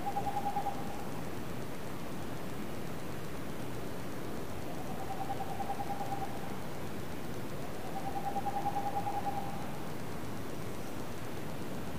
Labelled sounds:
Boreal Owl (Aegolius funereus)
- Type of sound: song